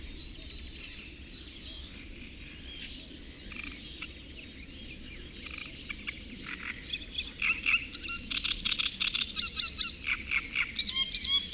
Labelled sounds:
Marsh Frog (Pelophylax ridibundus)
- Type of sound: advertisement call